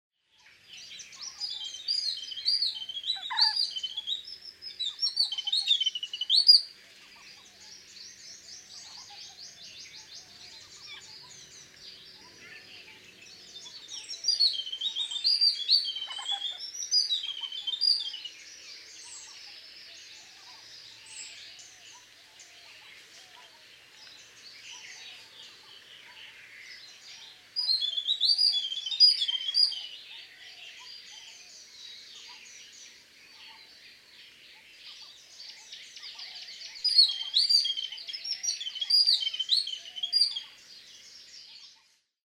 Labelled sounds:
Yellow-billed Babbler (Argya affinis)
- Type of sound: song
- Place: Udawalawa area, Sri Lanka
- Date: 2016-03-28 10:00